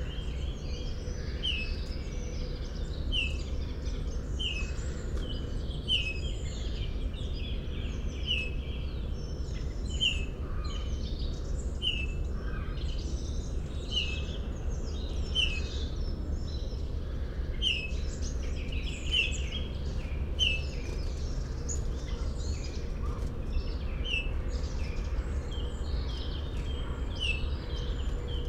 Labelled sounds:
Eurasian Bullfinch (Pyrrhula pyrrhula)
- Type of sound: call